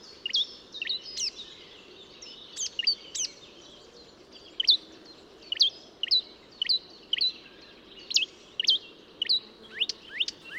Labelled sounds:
Marsh Warbler (Acrocephalus palustris)
- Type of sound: song